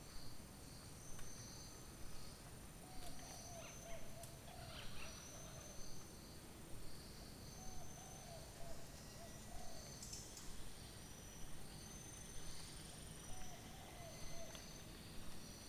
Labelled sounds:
Hainan Blue Flycatcher (Cyornis hainanus)
- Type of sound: song